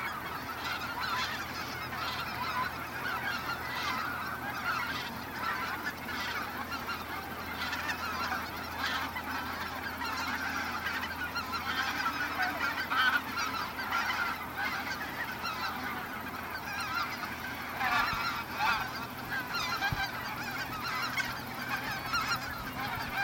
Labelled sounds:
Greater White-fronted Goose (Anser albifrons)
- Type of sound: call